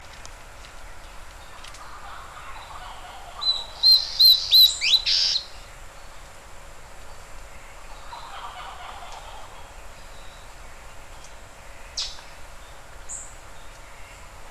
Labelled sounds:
Ochre-rumped Antbird (Drymophila ochropyga)